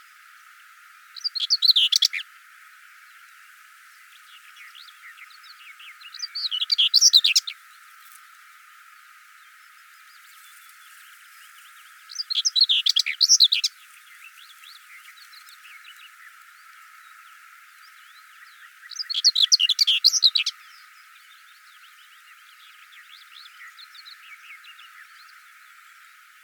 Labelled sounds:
Common Whitethroat (Curruca communis)
- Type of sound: song